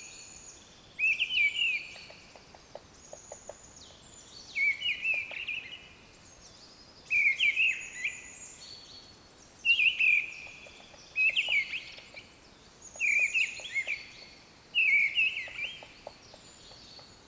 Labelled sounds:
Mistle Thrush (Turdus viscivorus)
- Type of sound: song